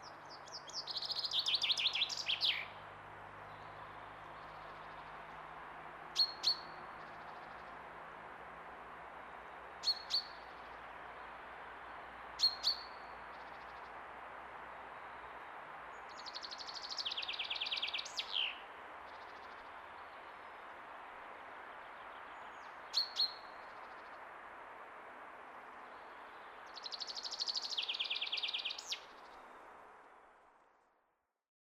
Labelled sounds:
Common Chaffinch (Fringilla coelebs)